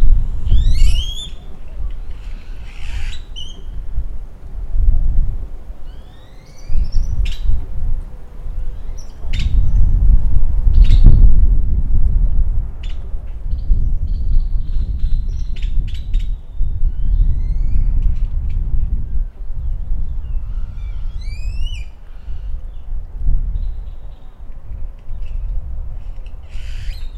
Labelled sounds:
Great-tailed Grackle (Quiscalus mexicanus)